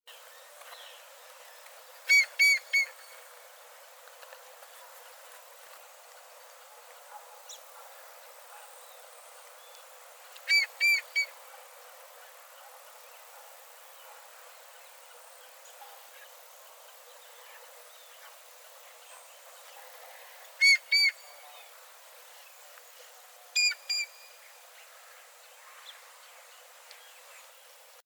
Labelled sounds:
Whistling Heron (Syrigma sibilatrix)
- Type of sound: song
- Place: Finca San Jorge, Morelia/Caquetá, Colombia
- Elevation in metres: 240
- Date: 2021-02-27 17:00